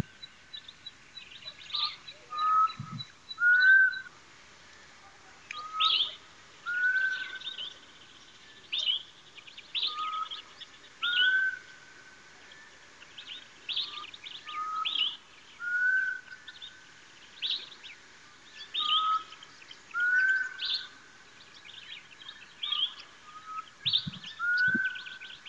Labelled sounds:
Black Cuckoo (Cuculus clamosus)
- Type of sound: call